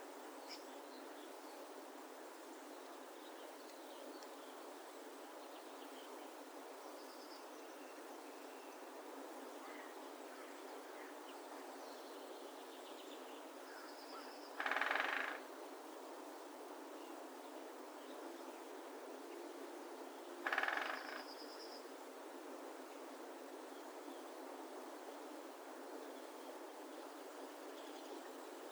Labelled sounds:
Lesser Spotted Woodpecker (Dryobates minor)
- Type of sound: drumming